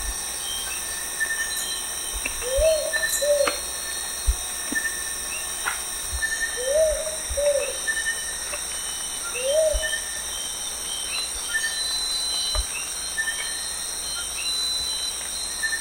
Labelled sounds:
Mindanao Hawk-Owl (Ninox spilocephala)
- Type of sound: song